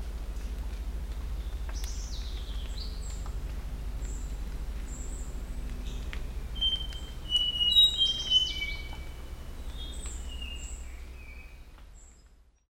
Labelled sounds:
Lesser Ground Robin (Amalocichla incerta)
- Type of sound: song